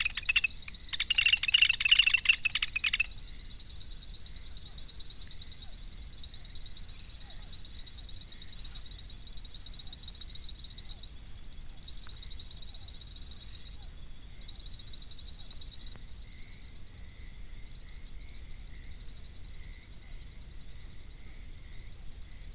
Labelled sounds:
Krattrikse (Laterallus viridis)
- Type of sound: ID certainty 100%. (Archiv. tape 357 side B track 7 seq. C)